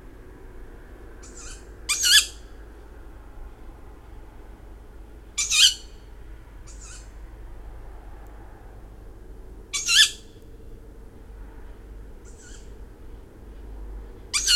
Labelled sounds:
Tawny Owl (Strix aluco)
- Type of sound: begging call